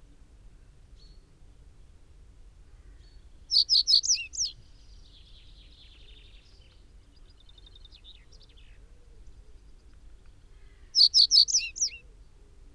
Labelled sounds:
Common Reed Bunting (Emberiza schoeniclus)
- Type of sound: song